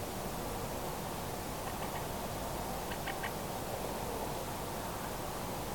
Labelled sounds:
Common Moorhen (Gallinula chloropus)
- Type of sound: nocturnal flight call
- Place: Great Britain (near Highbridge), Somerset, England, United Kingdom
- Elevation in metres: 10
- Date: 2020-06-01 02:00
- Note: Very distant, called twice. Recording not modified